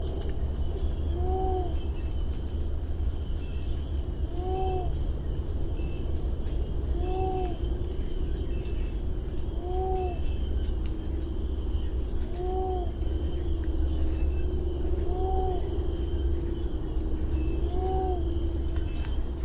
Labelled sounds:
Grey-headed Dove (Leptotila plumbeiceps)
- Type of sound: song
- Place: Ixhuatlan del Sureste, Veracruz, Mexico
- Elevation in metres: 30
- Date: 2015-07-16 09:30
- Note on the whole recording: 100% sure id Wildtronics